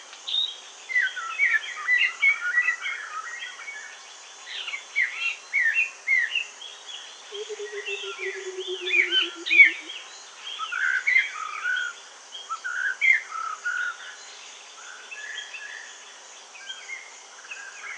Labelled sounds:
Red-capped Robin-Chat (Cossypha natalensis)
- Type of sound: song